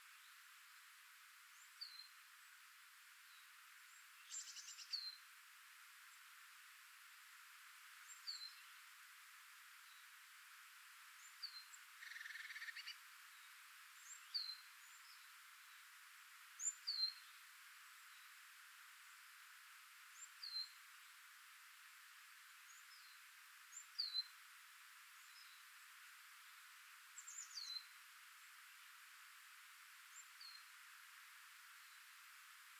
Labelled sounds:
Great Tit (Parus major)